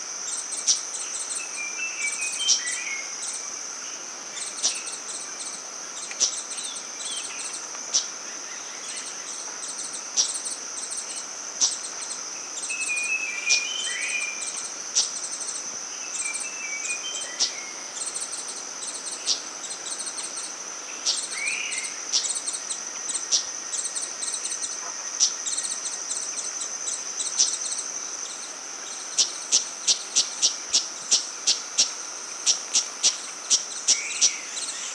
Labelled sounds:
Whiskered Flowerpecker (Dicaeum proprium)
- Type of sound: alarm call
- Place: Davao City, Davao del Sur, Davao Region, Philippines
- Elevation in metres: 1100
- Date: 1985-03-27 16:15
- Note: A few birds around forest clearing behind Eagle Breeding Station. Alarm-calls caused by presence of Brown Shrike- Lanius cristatus